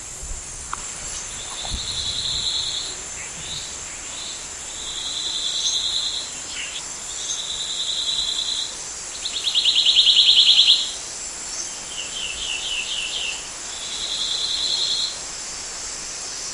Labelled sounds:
Moluccan Flycatcher (Myiagra galeata)
- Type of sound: song